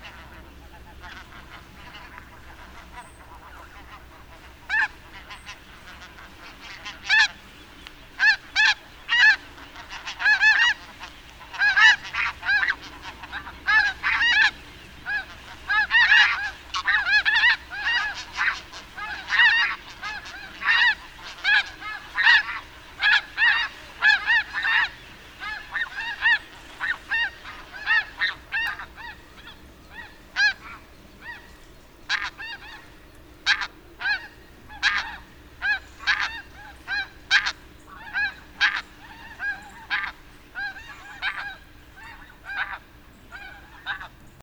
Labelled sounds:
Snow Goose (Anser caerulescens)
- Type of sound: call